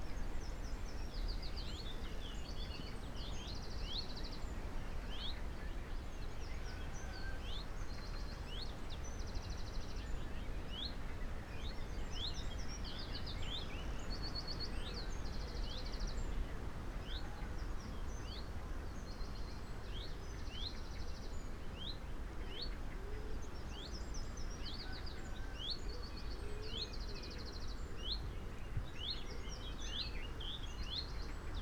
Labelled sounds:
Common Chiffchaff (Phylloscopus collybita)